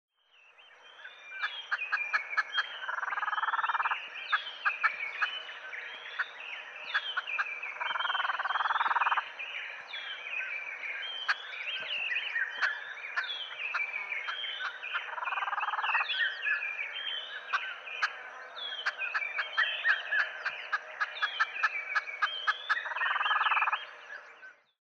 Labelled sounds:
Green Wood Hoopoe (Phoeniculus purpureus)
- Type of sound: call
- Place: Mkhuze Game Reserve, Kwazulu-Natal, South Africa
- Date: 2014-11-05 06:00